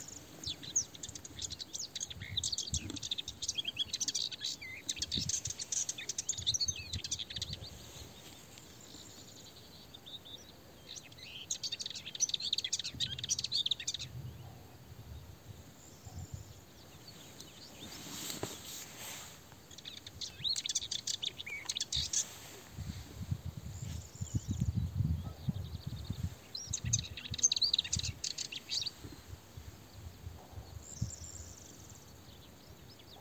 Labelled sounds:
Sardinian Warbler (Curruca melanocephala)
- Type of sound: song
- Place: Cuenca Alta del Manzanares (near Soto del Real), Madrid, Comunidad de Madrid, Spain
- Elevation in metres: 1100
- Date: 2020-05-24 9:32
- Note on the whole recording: Grabado en pastos con arbustos. Grabación amplificada